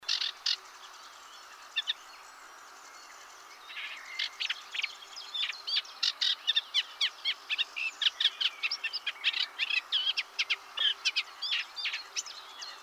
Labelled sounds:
Sedge Warbler (Acrocephalus schoenobaenus)
- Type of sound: song
- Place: Fishers Green, Lea Valley Park, United Kingdom
- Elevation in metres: 20
- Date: 2016-05-07 08:22